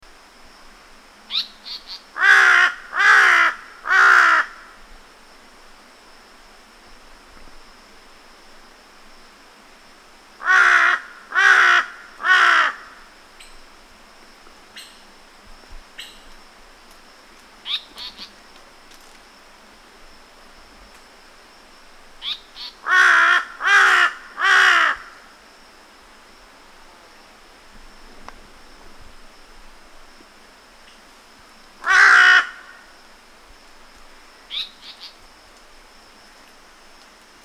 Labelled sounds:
Large-billed Crow (Corvus macrorhynchos)
- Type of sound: call
- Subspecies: connectens
- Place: Oku area, Kunigami, Okinawa Prefecture, Japan
- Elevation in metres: 190
- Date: 2013-06-13 07:29